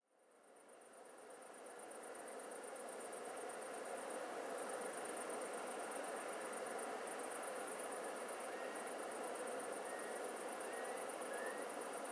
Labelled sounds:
Eurasian Curlew (Numenius arquata)
- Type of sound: nocturnal flight call
- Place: Landsort, Nynäshamn Municipality, Stockholms län, Sweden
- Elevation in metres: 10
- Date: 2022-08-11 02:30
- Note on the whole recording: Migrating flock at night